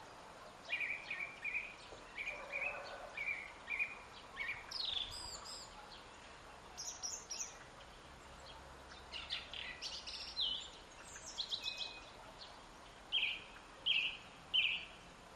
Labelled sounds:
Song Thrush (Turdus philomelos)
- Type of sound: song